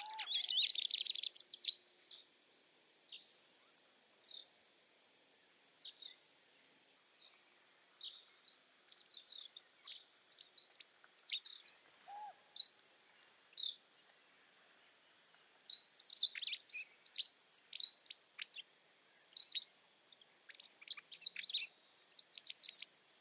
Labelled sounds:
White Wagtail (Motacilla alba)
- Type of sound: song